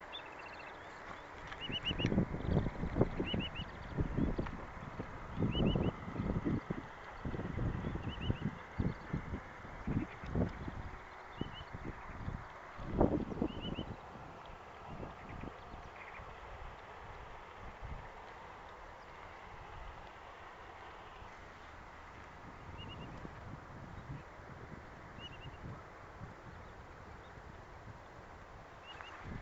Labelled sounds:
Terek Sandpiper (Xenus cinereus)
- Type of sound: flight call
- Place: Novocheboksarsk, gorod Novocheboksarsk, Chuvashia, Russian Federation
- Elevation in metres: 50
- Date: 2013-08-09 09:00